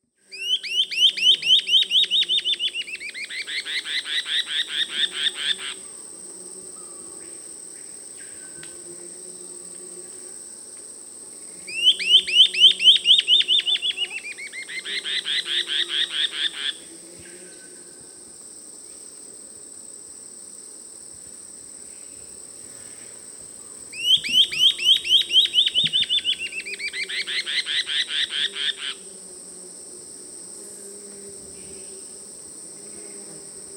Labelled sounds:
White-cheeked Antbird (Gymnopithys leucaspis)
- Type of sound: song
- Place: San Lorenzo, Loreto, Peru
- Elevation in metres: 160
- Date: 2022-11-05 09:30